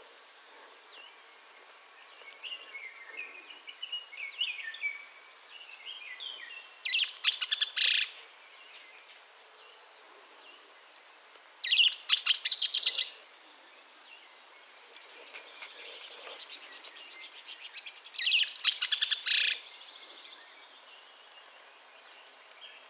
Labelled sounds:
Rufous-crowned Sparrow (Aimophila ruficeps)
- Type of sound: song